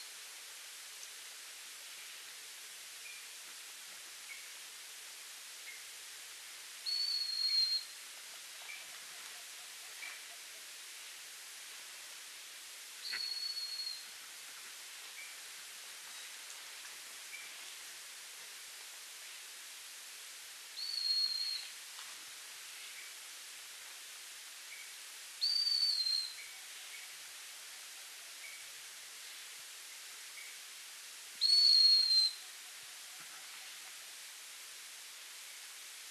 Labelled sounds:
Patagonian Tyrant (Colorhamphus parvirostris)
- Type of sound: call